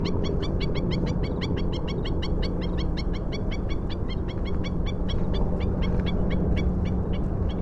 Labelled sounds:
Black-necked Stilt (Himantopus mexicanus)
- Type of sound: alarm call
- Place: Nabor Carillo, Estado de México, Mexico
- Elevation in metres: 2200
- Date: 2016-02-20 05:30